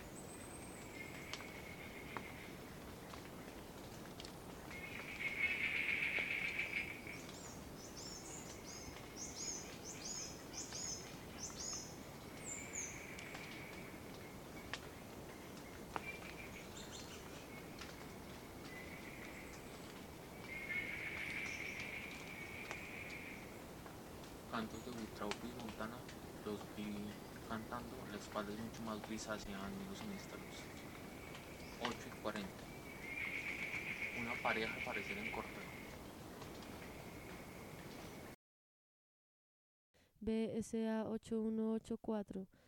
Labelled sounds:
Hooded Mountain Tanager (Buthraupis montana)